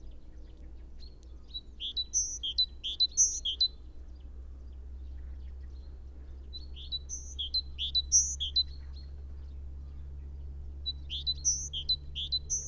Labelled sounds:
Great Tit (Parus major)